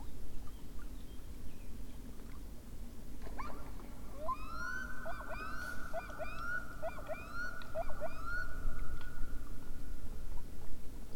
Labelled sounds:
Black-throated Loon (Gavia arctica)
- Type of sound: song
- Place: Mark Municipality, Västra Götaland County, Sweden
- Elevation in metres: 160
- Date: 2022-07-17 11:00